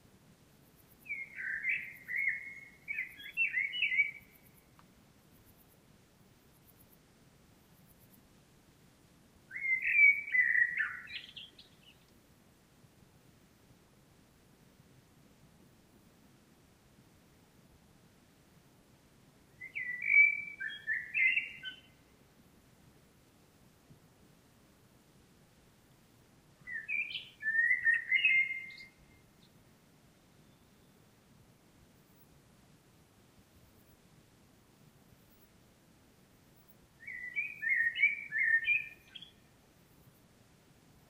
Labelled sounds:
Common Blackbird (Turdus merula)
- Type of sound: song